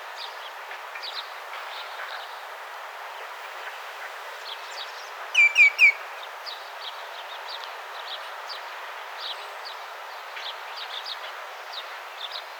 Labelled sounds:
Common Greenshank (Tringa nebularia)